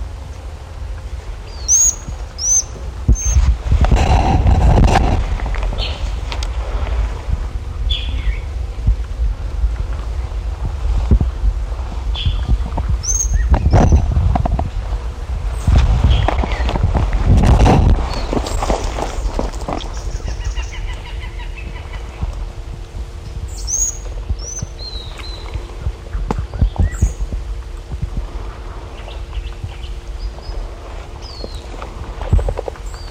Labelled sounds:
Ecuadorian Piculet (Picumnus sclateri)